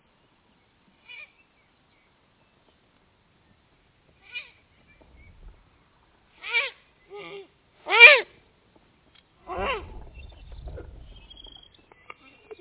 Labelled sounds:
Eurasian Eagle-Owl (Bubo bubo)
- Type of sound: begging call, call
- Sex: female
- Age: juvenile
- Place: Protected species, locality unspecified, Sweden
- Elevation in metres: 46
- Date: 2021-06-12 23:30
- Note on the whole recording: Recorded with audiomoth. One can hear two begging juveniles that are around 7 weeks old. They have moved about 50 meters away from the nest. They begin calling and when the female comes one hears a more exciting call together with snapping bill. The female hoots one time